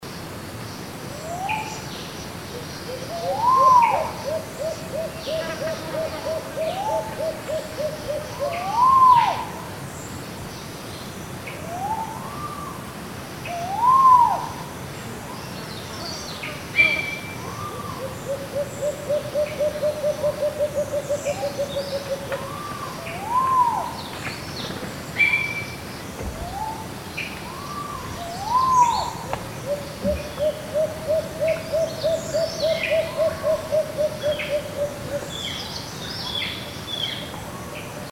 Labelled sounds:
Yellow-bibbed Fruit Dove (Ptilinopus solomonensis)
- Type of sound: song
- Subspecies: solomonensis
- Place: Baranaigasi Ridge, Makira, Solomon Islands
- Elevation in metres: 900
- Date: 2006-11-30 09:10
- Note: Not seen. Tape ref. A 193-197, 198-202